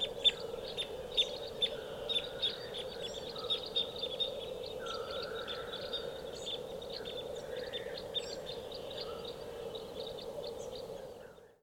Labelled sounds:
Parrot Crossbill (Loxia pytyopsittacus)
- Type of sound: flight call